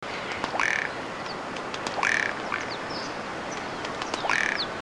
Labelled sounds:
Andean Duck (Oxyura ferruginea)
- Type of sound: quacks
- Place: Huacarpay lake and wetlands - Cusco, Peru
- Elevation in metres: 3080
- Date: 2008-02-10 09:00
- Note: Display; note sounds of duck hitting chest with its beak